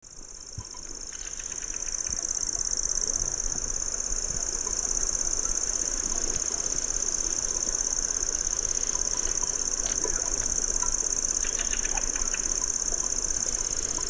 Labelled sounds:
Lanceolated Warbler (Locustella lanceolata)
- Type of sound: song
- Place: Bleckåsen, Jämtland, Sweden
- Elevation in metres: 300
- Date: 2011-06-29